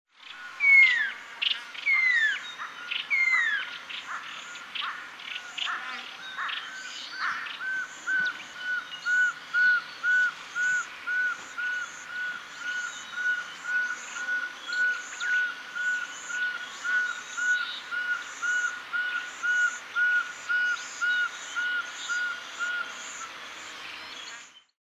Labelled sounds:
Pearl-spotted Owlet (Glaucidium perlatum)
- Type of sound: song
- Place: Sof Omar, Ethiopia
- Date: 2015-12-11 14:00